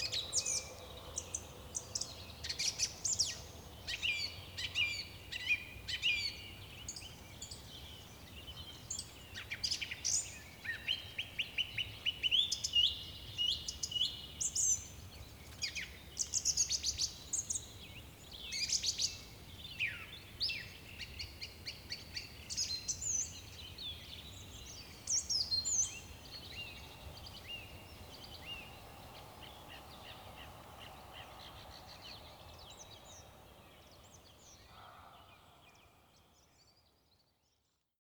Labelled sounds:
Song Thrush (Turdus philomelos)
- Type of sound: song